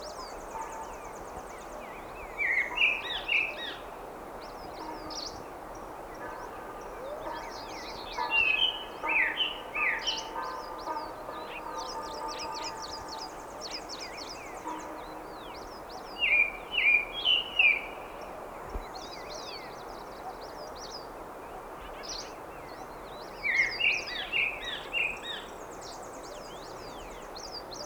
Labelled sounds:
Kessler's Thrush (Turdus kessleri)
- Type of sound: song
- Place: Kanda Shan Pass, Qinghai, China
- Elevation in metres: 4300
- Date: 2013-06-12 06:30